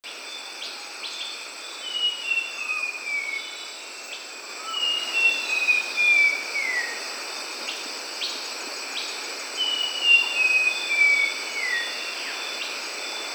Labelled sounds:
Moustached Babbler (Malacopteron magnirostre)
- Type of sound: song
- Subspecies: magnirostre
- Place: Tioman, road to Juara, Malaysia
- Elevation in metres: 280
- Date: 2013-09-29 06:44